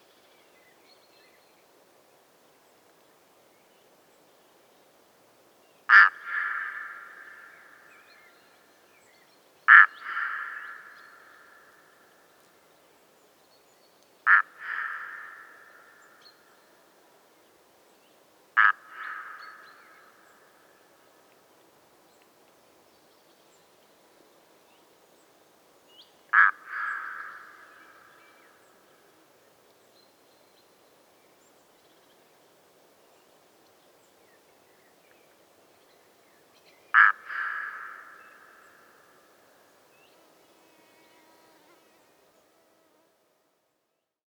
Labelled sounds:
Red-throated Loon (Gavia stellata)
- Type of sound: alarm call